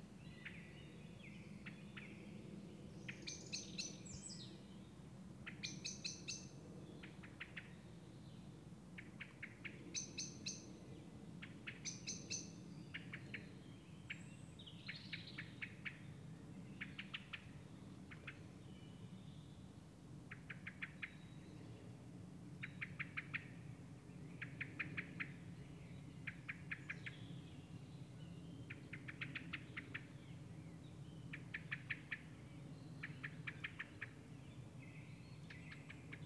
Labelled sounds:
Common Blackbird (Turdus merula)
- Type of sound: alarm call